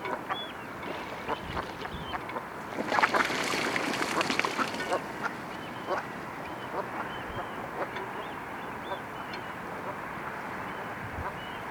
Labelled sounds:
Brant Goose (Branta bernicla)